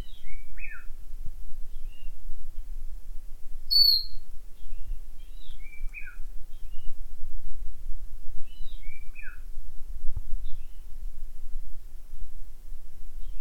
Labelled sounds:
Rufous Casiornis (Casiornis rufus)
- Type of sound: song